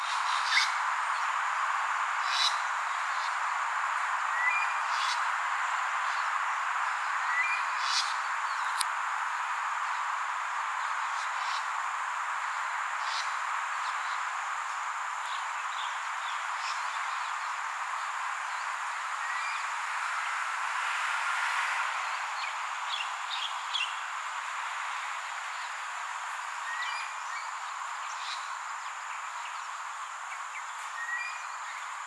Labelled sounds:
Greater Racket-tailed Drongo (Dicrurus paradiseus)
- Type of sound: call
- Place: Telok Blangah Hill Park, Singapore
- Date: 2019-03-13 13:46
- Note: Mimicking Changeable Hawk-eagle